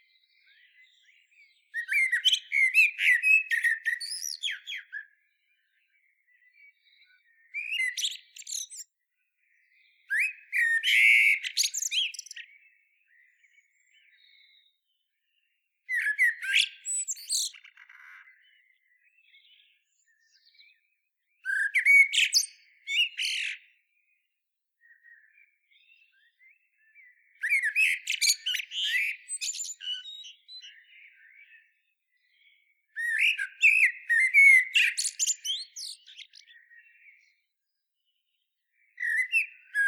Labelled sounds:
Common Blackbird (Turdus merula)
- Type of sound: song